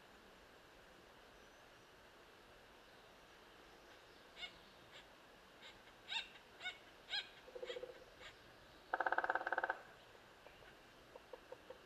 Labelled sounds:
Acorn Woodpecker (Melanerpes formicivorus)